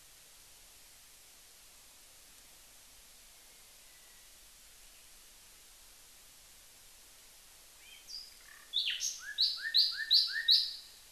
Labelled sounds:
Common Nightingale (Luscinia megarhynchos)
- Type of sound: song